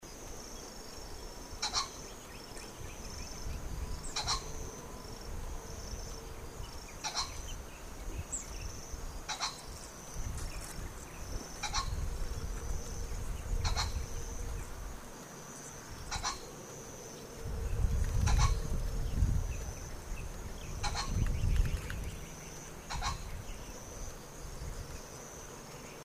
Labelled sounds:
Common Pheasant (Phasianus colchicus)
- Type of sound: call
- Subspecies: formosanus
- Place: Daduhua, Ruisui Township, Hualien County, Taiwan
- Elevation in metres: 160
- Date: 2012-03-29 16:35
- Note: given by a male leading 2 or 3 females, alerted by my presence, stopped foraging and starts to give out this call